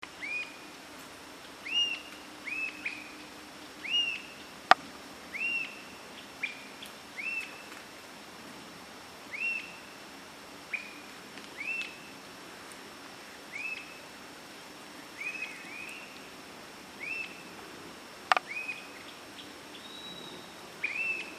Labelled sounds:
Rufous-tailed Jacamar (Galbula ruficauda)
- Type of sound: call
- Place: Borebi, São Paulo, Brazil
- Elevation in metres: 700
- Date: 2013-05-11 08:30